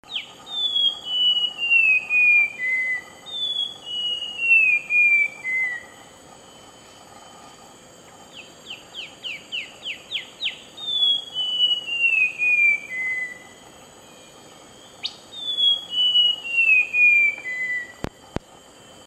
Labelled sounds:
Moustached Babbler (Malacopteron magnirostre)
- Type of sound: song
- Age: adult
- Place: Mersing, Johor, Malaysia
- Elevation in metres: 0
- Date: 2019-06-07 10:30